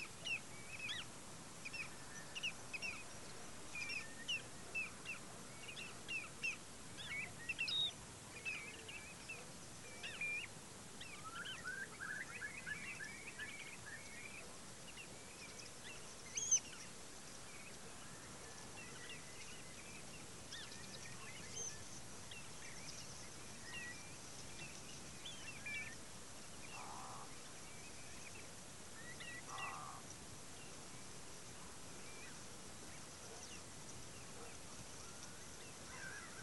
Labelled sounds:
Ruddy Turnstone (Arenaria interpres)
- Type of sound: flight call